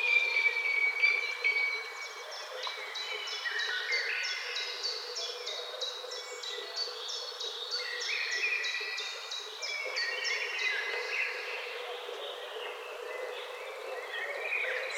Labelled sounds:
Grey-headed Woodpecker (Picus canus)